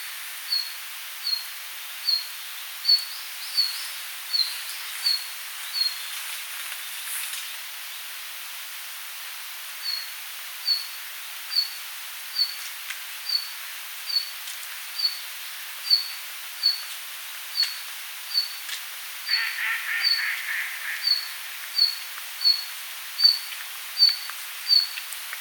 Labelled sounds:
Red-flanked Bluetail (Tarsiger cyanurus)